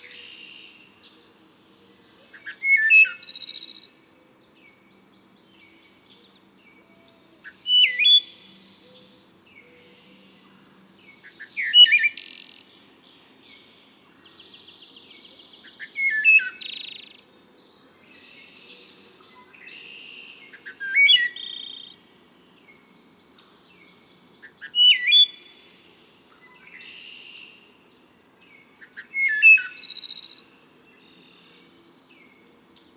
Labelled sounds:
Wood Thrush (Hylocichla mustelina)
- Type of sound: song